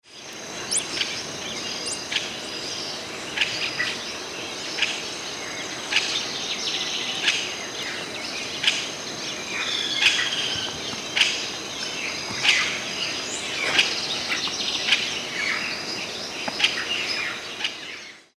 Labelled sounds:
Amazon Kingfisher (Chloroceryle amazona)
- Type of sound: flight call
- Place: Pastaza: Canelos, Ecuador
- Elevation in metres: 500
- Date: 1996-09-20 6:25